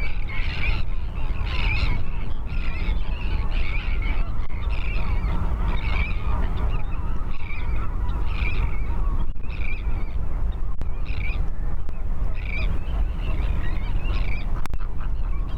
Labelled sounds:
Sandwich Tern (Thalasseus sandvicensis)